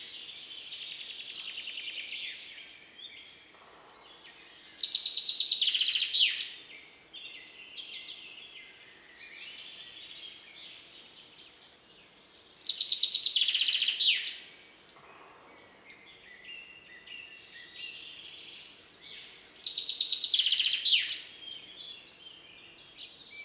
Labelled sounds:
Common Chaffinch (Fringilla coelebs)
- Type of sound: song